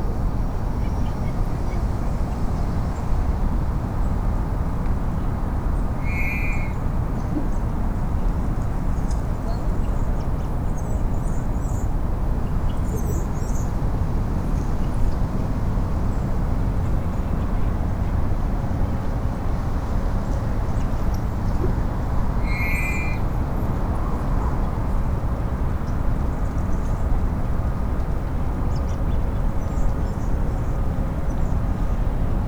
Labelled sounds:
Varied Thrush (Ixoreus naevius)
- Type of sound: song
- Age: adult
- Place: Stanford, Santa Clara County, California, United States
- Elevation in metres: 20
- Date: 2023-11-18 08:00
- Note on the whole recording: Bird singing atop a bare tree for ~5 minutes